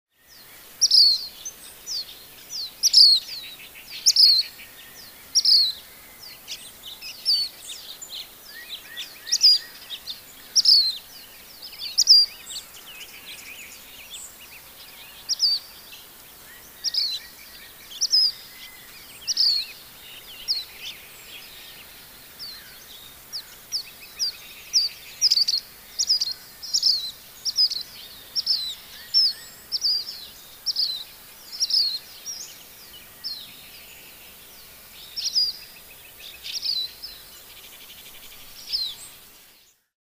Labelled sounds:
Black Phoebe (Sayornis nigricans)
- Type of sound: flight song
- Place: Bird and Butterfly Garden, Tijuana River Valley Regional Park, San Diego Co, California, United States
- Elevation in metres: 10
- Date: 2019-07-10 06:25
- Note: all high in flight